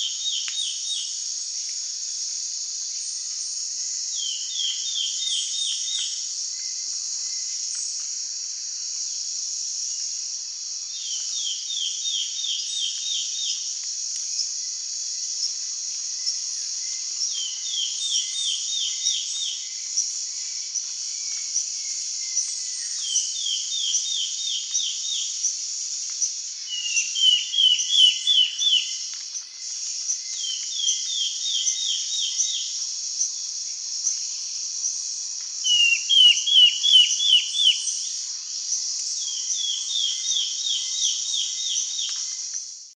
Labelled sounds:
Slate-colored Antbird (Myrmelastes schistaceus)
- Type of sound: song